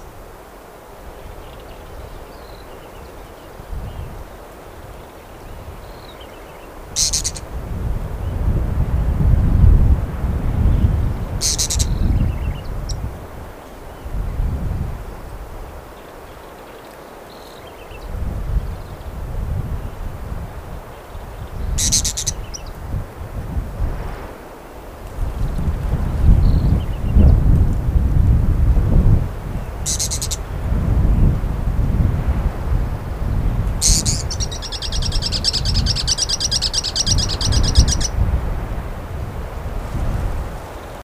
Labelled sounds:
Plain-mantled Tit-Spinetail (Leptasthenura aegithaloides)